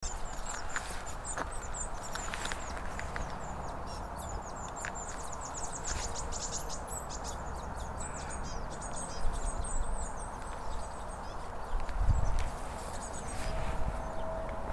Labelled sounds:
Eurasian Blue Tit (Cyanistes caeruleus)
- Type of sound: alarm call
- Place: Seedorf, Uri, Uri, Switzerland
- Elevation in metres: 440
- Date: 2017-02-27 08:30